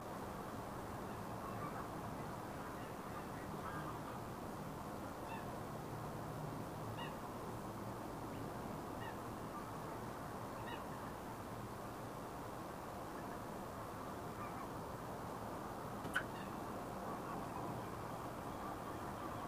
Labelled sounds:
Eurasian Coot (Fulica atra)
- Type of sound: call, nocturnal flight call
- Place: Driel, Overbetuwe, Gelderland, Netherlands
- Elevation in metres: 10
- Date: 2017-03-06 23:30